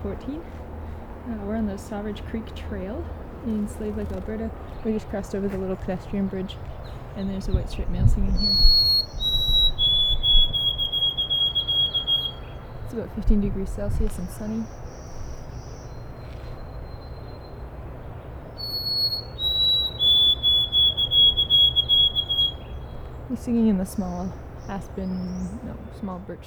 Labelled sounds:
White-throated Sparrow (Zonotrichia albicollis)
- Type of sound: song